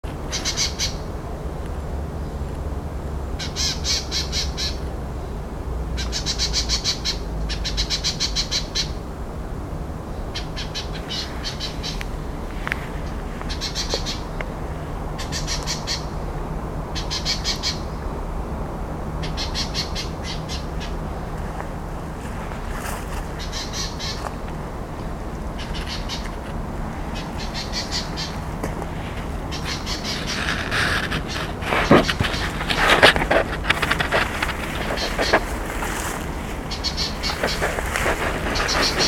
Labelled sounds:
Icterine Warbler (Hippolais icterina)
- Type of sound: alarm call
- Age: adult
- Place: Cheboksary, Gorod Cheboksary, Chuvashia, Russian Federation
- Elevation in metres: 170
- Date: 2020-07-28 11:30